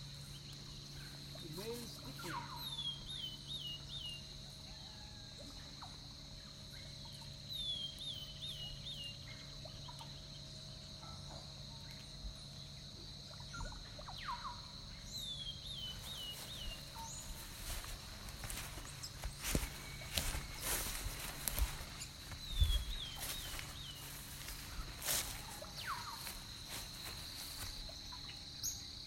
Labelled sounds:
Chestnut-crowned Becard (Pachyramphus castaneus)
- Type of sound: song